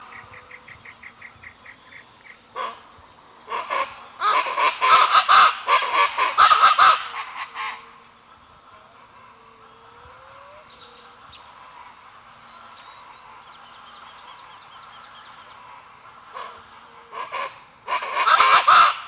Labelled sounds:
Chaco Chachalaca (Ortalis canicollis)
- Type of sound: song
- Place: Pantanal, Pixaim area, Mato Grosso, Brazil
- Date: 2005-08-01 07:30
- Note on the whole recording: ID certainty 100%. (Archiv. tape 379 side A track 24 seq. A)